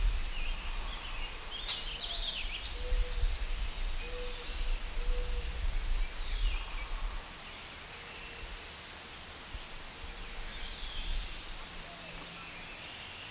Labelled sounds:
Red-winged Blackbird (Agelaius phoeniceus)
- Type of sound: call, song
- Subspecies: phoeniceus
- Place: Sal J. Prezioso Mountain Lakes Park, North Salem, New York, United States
- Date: 2016-06-11 05:35